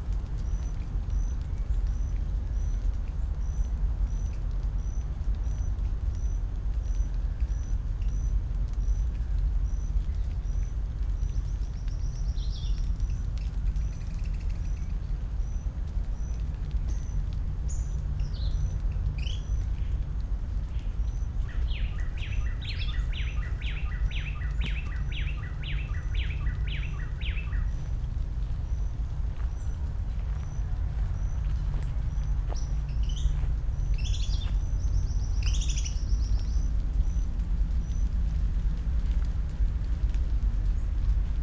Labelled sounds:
Pale-eyed Pygmy Tyrant (Atalotriccus pilaris)
- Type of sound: song